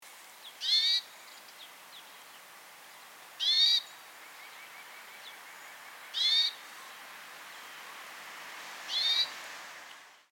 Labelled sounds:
Hermit Thrush (Catharus guttatus)
- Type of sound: call
- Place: Powderhorn Park, Minneapolis, Hennepin, Minnesota, United States
- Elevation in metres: 260
- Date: 2013-04-25 12:54